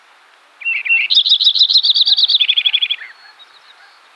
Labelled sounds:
Lincoln's Sparrow (Melospiza lincolnii)
- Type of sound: song
- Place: Colorado (near Telluride), San Miguel County, Colorado, United States
- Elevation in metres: 2700
- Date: 2017-07-02 10:28
- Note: A Lincoln's Sparrow singing in the parking lot of the Mountainside Inn